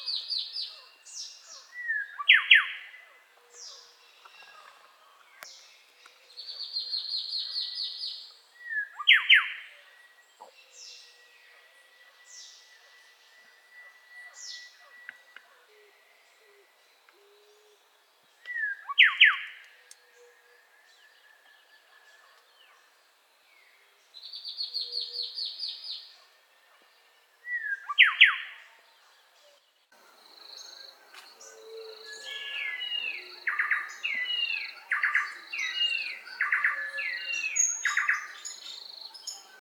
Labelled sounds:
Moustached Wren (Pheugopedius genibarbis)
- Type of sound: song